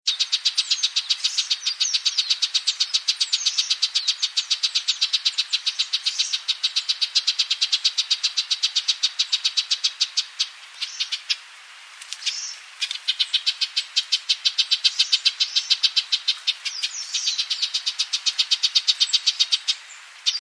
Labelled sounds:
Amethyst Sunbird (Chalcomitra amethystina)
- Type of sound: call
- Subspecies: amethystina
- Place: Karkloof Nature Reserve, South Africa
- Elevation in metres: 900
- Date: 2010-06-06 10:54